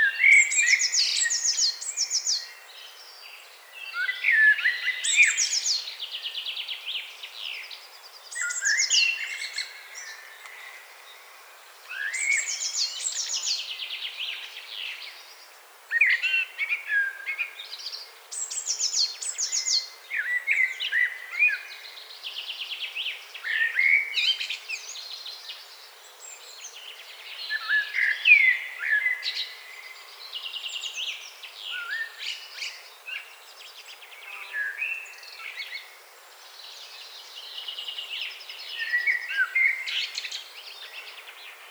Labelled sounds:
Common Blackbird (Turdus merula)
- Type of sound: song